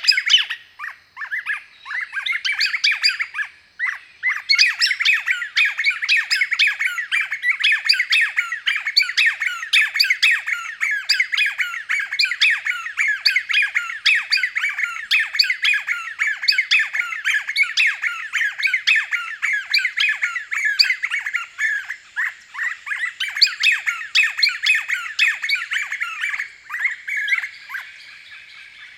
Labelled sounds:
White-fronted Nunbird (Monasa morphoeus)
- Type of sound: song